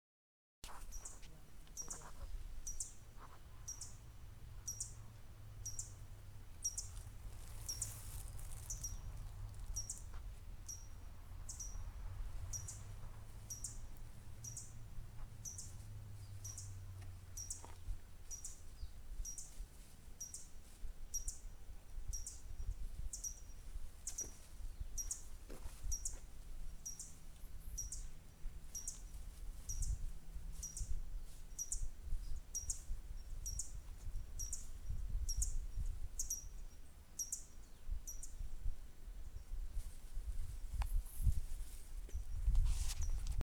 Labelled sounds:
Lesser Violetear (Colibri cyanotus)
- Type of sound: song
- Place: San Sebastián de La Castellana, municipio El Retiro, departamento de Antioquia, Colombia
- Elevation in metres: 2800
- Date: 2013-10-20 13:47
- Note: Perched in a branch, I could see him at the end of the recording